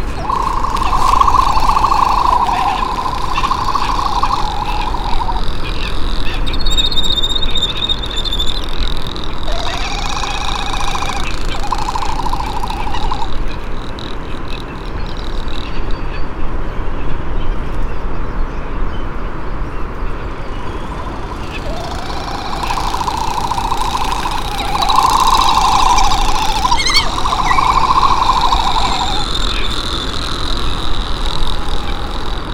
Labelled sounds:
Great Frigatebird (Fregata minor)